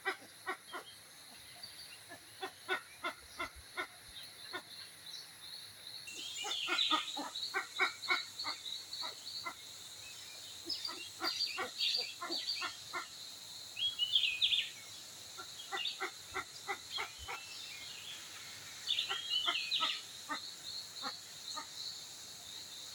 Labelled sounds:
Boat-billed Heron (Cochlearius cochlearius)
- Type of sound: song